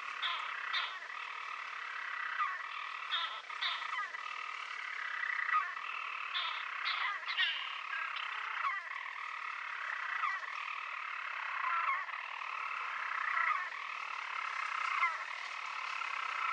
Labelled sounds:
European Storm Petrel (Hydrobates pelagicus)